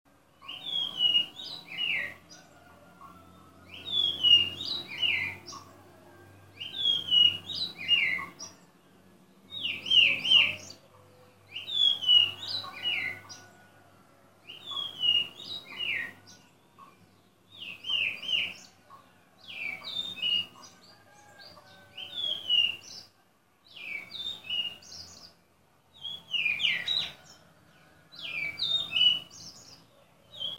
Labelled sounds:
Great Thrush (Turdus fuscater)
- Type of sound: song
- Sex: male
- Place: Provincia de Cañar, Ecuador
- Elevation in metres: 2600
- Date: 2016-05-17 05:30